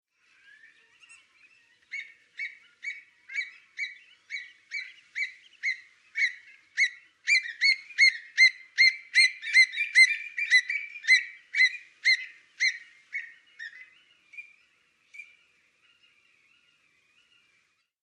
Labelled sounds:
Pied Avocet (Recurvirostra avosetta)